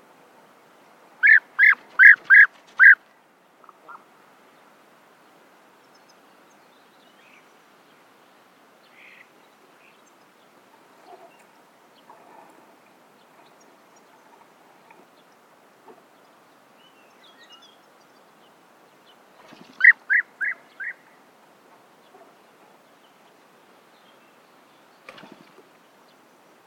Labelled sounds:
European Bee-eater (Merops apiaster)